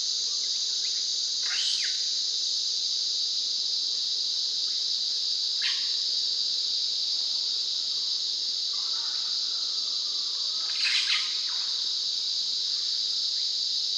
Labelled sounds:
Tooth-billed Bowerbird (Scenopoeetes dentirostris)
- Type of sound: call